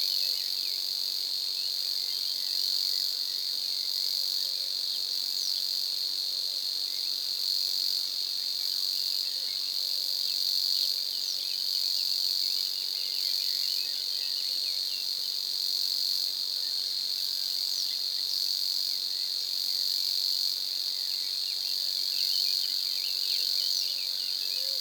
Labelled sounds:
Savi's Warbler (Locustella luscinioides)